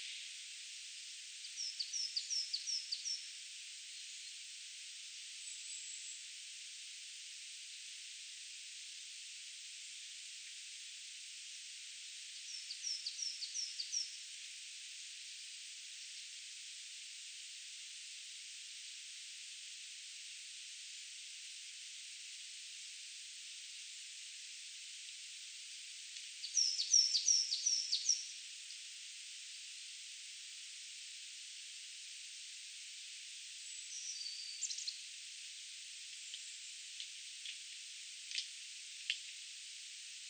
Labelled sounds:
Coal Tit (Periparus ater)
- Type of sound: song